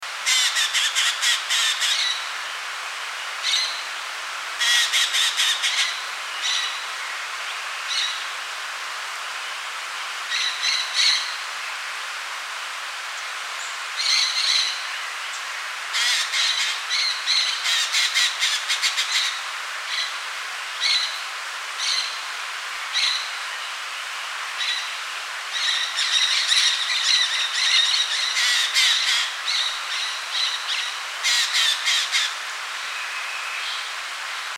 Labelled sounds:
San Blas Jay (Cyanocorax sanblasianus)
- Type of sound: call
- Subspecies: nelsoni
- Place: Barranca El Choncho, Jalisco, Mexico
- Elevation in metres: 340
- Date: 2015-04-03 06:56